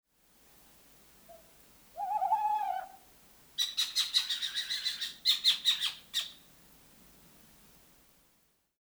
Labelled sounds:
Little Owl (Athene noctua)
- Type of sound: call
- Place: Near Meltham, West Yorkshire, England, United Kingdom
- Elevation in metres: 220
- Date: 2022-04-02 21:35
- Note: Unattended recording (beginning with a Tawny Owl) near Little Owl nest site